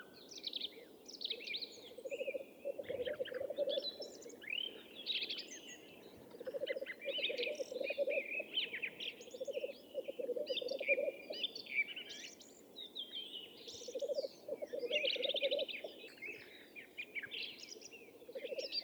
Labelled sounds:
Black Grouse (Lyrurus tetrix)
- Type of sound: lekking